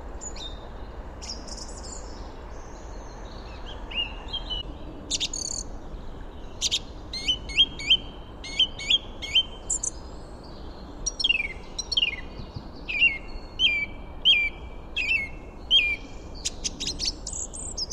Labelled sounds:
Song Thrush (Turdus philomelos)
- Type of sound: song